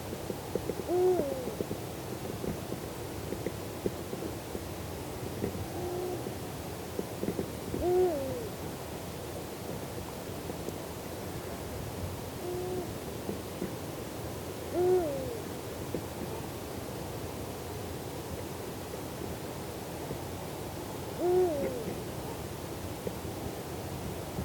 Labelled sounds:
Eurasian Eagle-Owl (Bubo bubo)
- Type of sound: song
- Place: Kalmthout, Antwerpen, Vlaanderen, Belgium
- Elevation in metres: 20
- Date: 2021-01-22 00:00